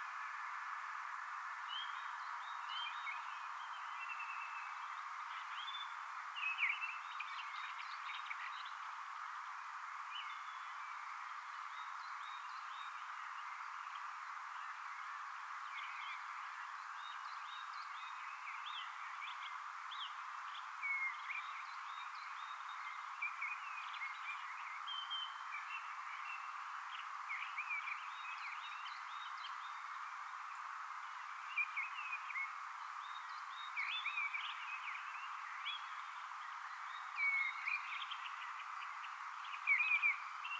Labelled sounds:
Mistle Thrush (Turdus viscivorus)